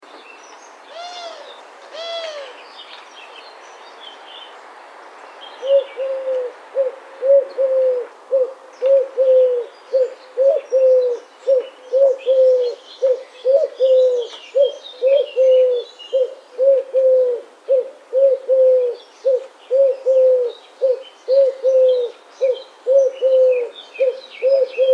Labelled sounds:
Eurasian Collared Dove (Streptopelia decaocto)
- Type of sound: call, song
- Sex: male
- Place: Mortel, Mook en Middelaar, Limburg, Netherlands
- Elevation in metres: 20
- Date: 2020-05-28 06:00